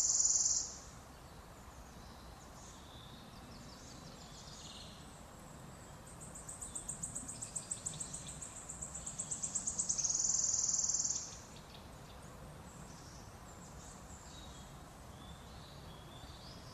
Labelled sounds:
Wood Warbler (Phylloscopus sibilatrix)